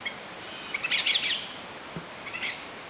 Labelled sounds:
Philippine Bulbul (Hypsipetes philippinus)
- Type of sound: call
- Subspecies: philippinus
- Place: Subic Bay Freeport Zone, Bataan, Central Luzon, Philippines
- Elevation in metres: 160
- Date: 2014-02-03 07:00
- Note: Zoom H2n (LoCut, 24/96) Audacity (Highpass filter set at 500Hz/6dB ; amplification with peak at -6dB)